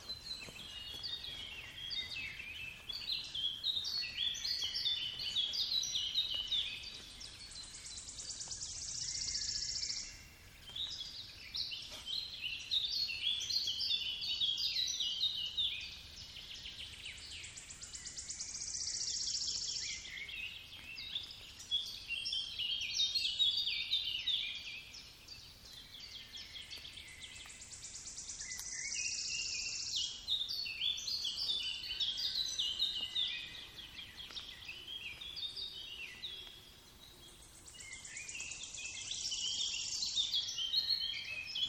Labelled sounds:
Eurasian Blackcap (Sylvia atricapilla)
- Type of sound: song
- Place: Region Hannover (near Uetze), Niedersachsen, Germany
- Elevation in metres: 60
- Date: 2021-05-23 19:45
- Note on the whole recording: Tascam DR-05X – recording not modified. Recorded in dense forest at forest road crossroads